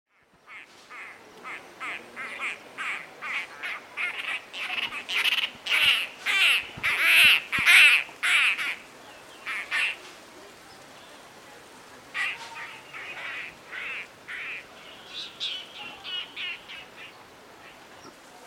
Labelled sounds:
Broad-billed Roller (Eurystomus glaucurus)
- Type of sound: call
- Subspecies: suahelicus
- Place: Dunga, Kisumu, Kenya
- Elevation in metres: 1150
- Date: 2017-12-02 15:30